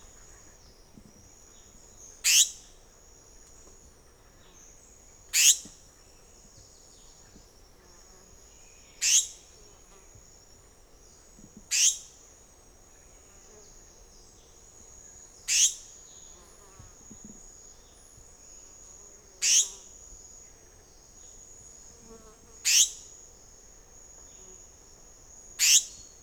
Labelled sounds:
Black-cheeked Gnateater (Conopophaga melanops)
- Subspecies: nigrifrons
- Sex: male
- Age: adult
- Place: Serra do Quengo, Usina Frei Caneca, Jaqueira, Pernambuco, Brazil
- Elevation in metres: 750
- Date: 2023-11-20 08:40